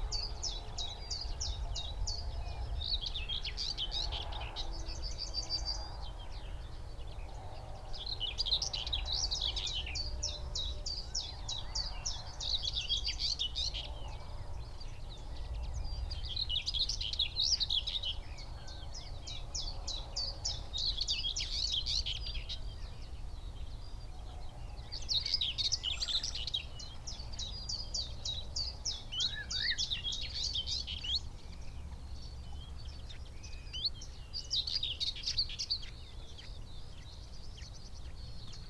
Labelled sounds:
Common Chiffchaff (Phylloscopus collybita)